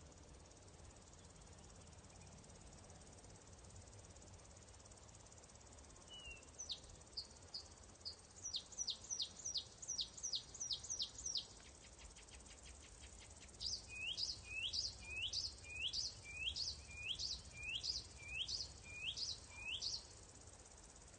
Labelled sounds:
Blyth's Reed Warbler (Acrocephalus dumetorum)
- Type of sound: song